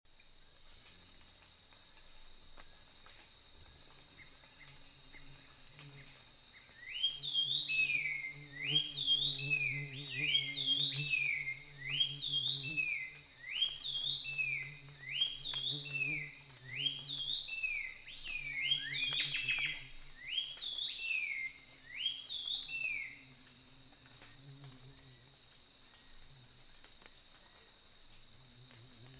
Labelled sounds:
White-breasted Wood Wren (Henicorhina leucosticta)
- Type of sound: song
- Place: PNN Chiribiquete, río Mesay Puerto abeja, Colombia
- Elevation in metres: 350
- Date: 1999-01-06